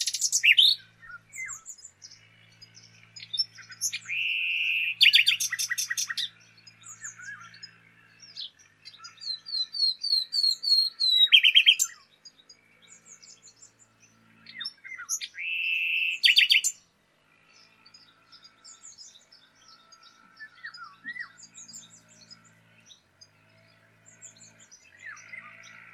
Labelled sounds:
Common Nightingale (Luscinia megarhynchos)
- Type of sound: song